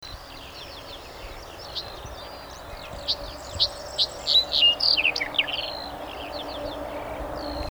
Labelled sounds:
Black-headed Bunting (Emberiza melanocephala)
- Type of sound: song
- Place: Plitvička Jezera, Općina Plitvička Jezera, Lika-Senj County, Croatia
- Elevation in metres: 550
- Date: 2011-06-15
- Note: Male. Brief grab of a singing male between heavy traffic